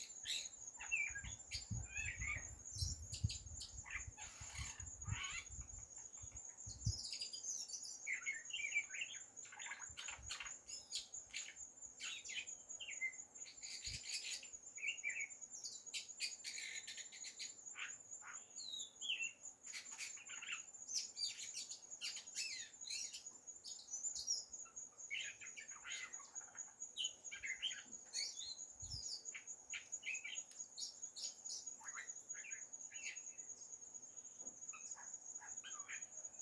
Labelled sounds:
Mocking Cliff Chat (Thamnolaea cinnamomeiventris)